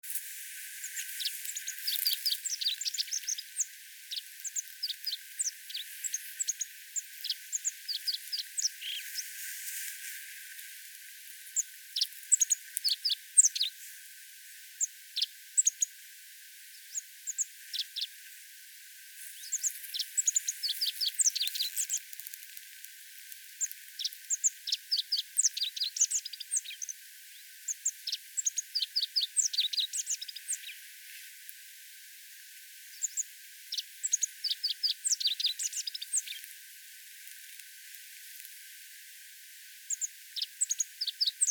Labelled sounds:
Rock Bunting (Emberiza cia)
- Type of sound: song
- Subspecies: par
- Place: Tulkibas, South Kazakhstan, Kazakhstan
- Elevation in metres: 1900
- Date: 2014-05-14 04:30